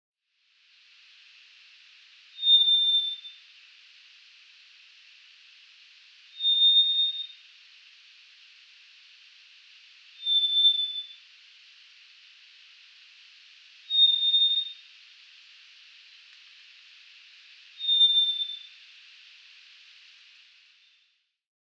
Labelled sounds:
White's Thrush (Zoothera aurea)